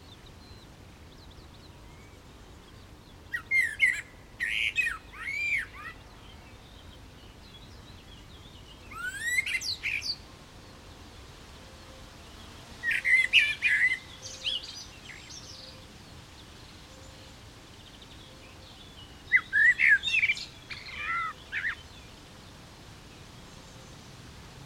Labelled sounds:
Common Blackbird (Turdus merula)
- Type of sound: song